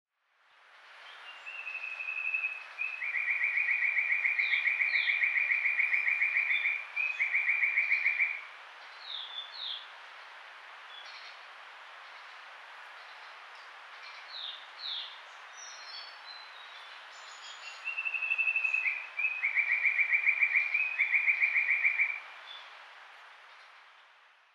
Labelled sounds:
Blyth's Paradise Flycatcher (Terpsiphone affinis)
- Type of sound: song
- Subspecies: indochinensis
- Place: Nam Kat Yorla Pa (waterfall road), Oudomxay, Laos
- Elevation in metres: 900
- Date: 2023-04-02 08:50